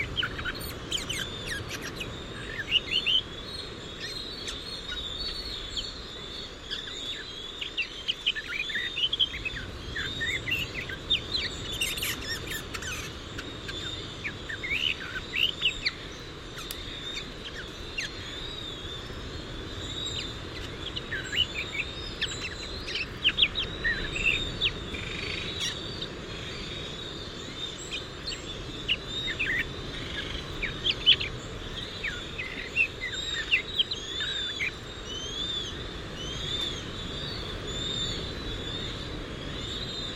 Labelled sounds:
Seychelles Warbler (Acrocephalus sechellensis)
- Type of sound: song